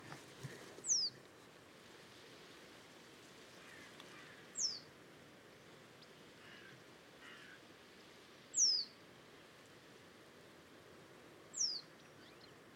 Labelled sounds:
Common Reed Bunting (Emberiza schoeniclus)
- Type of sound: call, flight call
- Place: Zone d'immersion de Willemeau, Tournai, Hainaut, Wallonie, Belgium
- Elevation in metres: 40
- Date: 2020-11-18 10:00